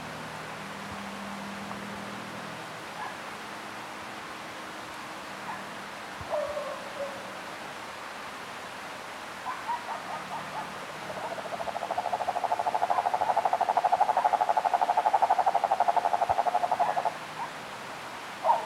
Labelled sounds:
Long-tufted Screech Owl (Megascops sanctaecatarinae)
- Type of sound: song